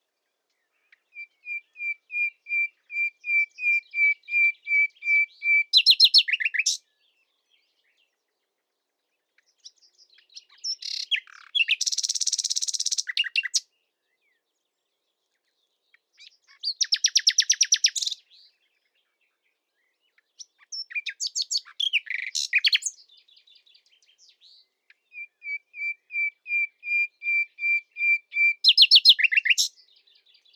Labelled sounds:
Common Nightingale (Luscinia megarhynchos)
- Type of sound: song
- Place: Davron, Yvelines, Île-de-France, France
- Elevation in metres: 110
- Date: 2020-04-25 07:00